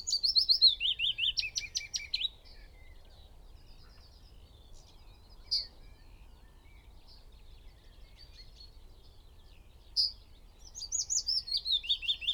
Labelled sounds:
Willow Warbler (Phylloscopus trochilus)
- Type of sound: song